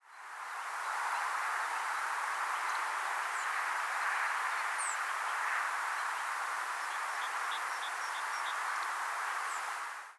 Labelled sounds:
Yellowhammer (Emberiza citrinella)
- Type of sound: alarm call, call
- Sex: female, male
- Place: Altach, Feldkirch District, Vorarlberg, Austria
- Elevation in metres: 420
- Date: 2022-04-03 11:30
- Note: one male and one female, obviously a pair, edge of shrub, I was quite close to them (distance ~10m) high pitched call like XC642910